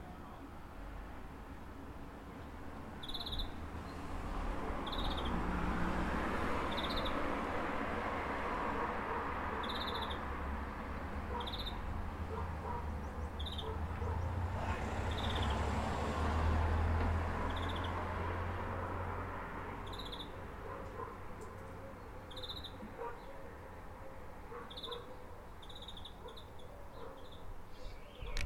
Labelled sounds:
European Greenfinch (Chloris chloris)
- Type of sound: call